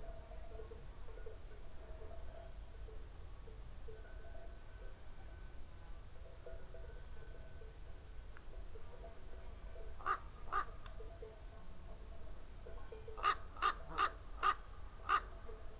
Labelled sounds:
Northern Raven (Corvus corax)
- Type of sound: call